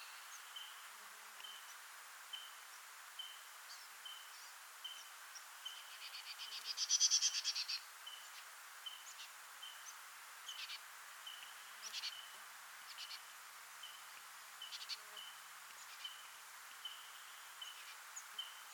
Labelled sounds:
Oak Titmouse (Baeolophus inornatus)
- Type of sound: call